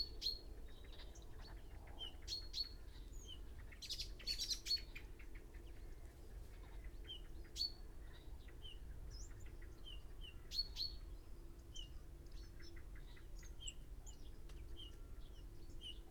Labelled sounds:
Eurasian Bullfinch (Pyrrhula pyrrhula)
- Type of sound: call
- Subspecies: europaea
- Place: Ryedale District, (near West Lutton), North Yorkshire, England, United Kingdom
- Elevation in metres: 90
- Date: 2020-10-11 07:28